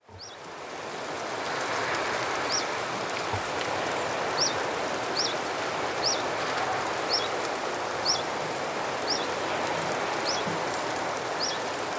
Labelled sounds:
Common Chiffchaff (Phylloscopus collybita)
- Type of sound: call
- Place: Sentina Natural Regional Reserve, San Benedetto del Tronto, AP, Italy
- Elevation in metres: 0
- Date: 2016-10-11 14:30
- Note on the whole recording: Near the seaside, really bad weather with strong wind and rain. Nevertheless I decided to upload the recording because it was the first time I heard this type of call, even though I have been birding at this place for years. The bird was "visually" a collybita, just a little bit lighter and a bit more yellowish than the average. At least 4 birds with "sweeoo" type call and other two with normal call